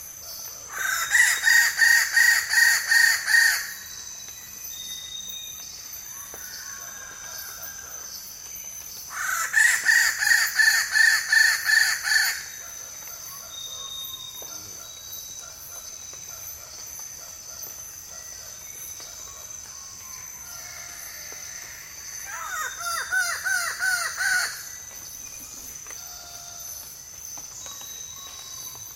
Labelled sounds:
Standardwing (Semioptera wallacii)
- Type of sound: song
- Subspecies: halmaherae
- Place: Foli, Halmahera, Indonesia
- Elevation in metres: 100
- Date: 2014-01-15 05:21